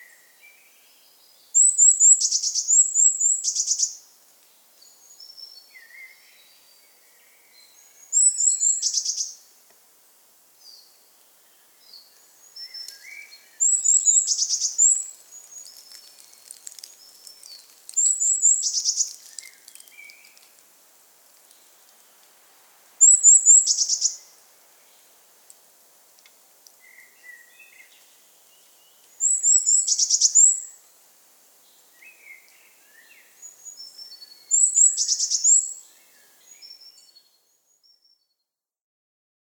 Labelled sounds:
Eurasian Blue Tit (Cyanistes caeruleus)
- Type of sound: song